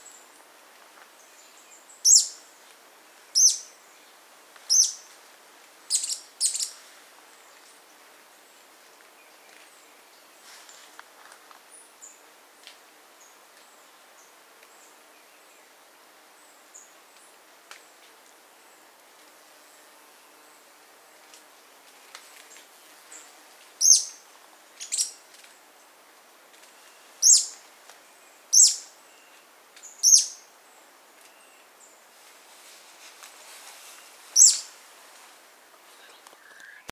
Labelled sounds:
Inca Flycatcher (Leptopogon taczanowskii)
- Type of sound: call